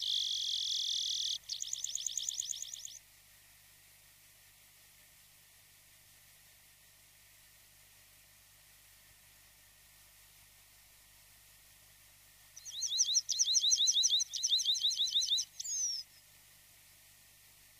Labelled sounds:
Red-throated Pipit (Anthus cervinus)
- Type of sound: song